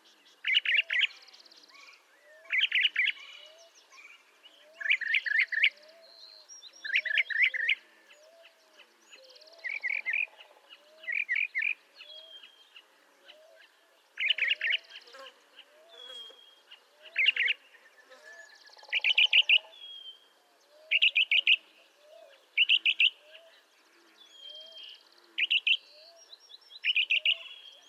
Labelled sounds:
Northern Mockingbird (Mimus polyglottos)
- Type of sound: song